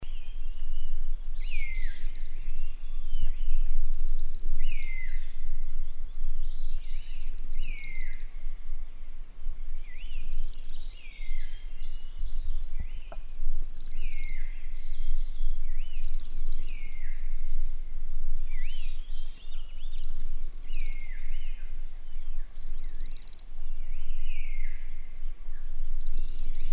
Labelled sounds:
Green-tailed Sunbird (Aethopyga nipalensis)
- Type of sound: call, calls male
- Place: Eaglenest Wildlife Sanctuary, Arunachal Pradesh, India
- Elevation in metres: 2700
- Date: 2011-04-18 08:30